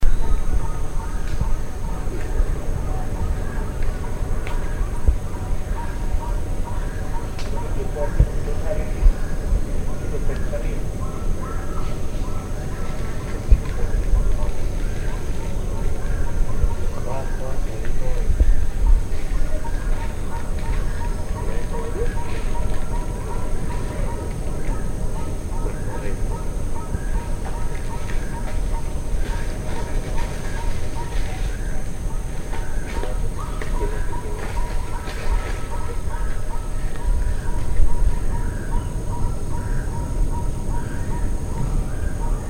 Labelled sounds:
Baudo Guan (Penelope ortoni)
- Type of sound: drumming, song
- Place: Colombia Bahía Solano, Choco, Colombia
- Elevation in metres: 20
- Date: 2012-11-22 08:30